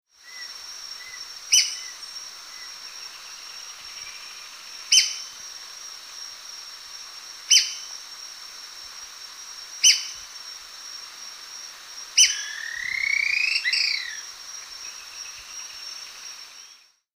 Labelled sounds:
White-crested Spadebill (Platyrinchus platyrhynchos)
- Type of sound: call, song
- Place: Reserva Natural Palmarí, Río Javarí, Amazonas, Brazil
- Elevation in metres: 50
- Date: 2010-08-05 10:00